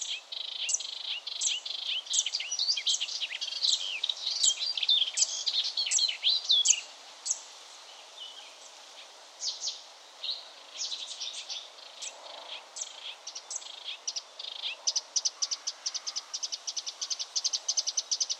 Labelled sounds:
Melodious Warbler (Hippolais polyglotta)
- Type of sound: song